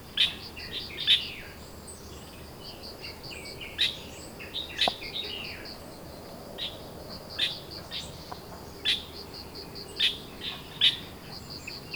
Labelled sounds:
Light-vented Bulbul (Pycnonotus sinensis)
- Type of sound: call